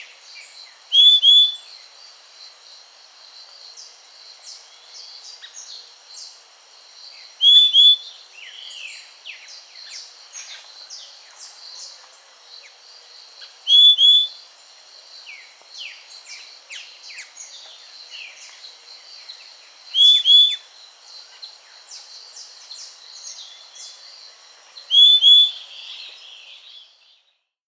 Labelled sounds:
Velvet-fronted Euphonia (Euphonia concinna)
- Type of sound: call
- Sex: female
- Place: Mana Dulce, Cundinamarca, Colombia
- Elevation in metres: 380
- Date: 2020-03-29 17:30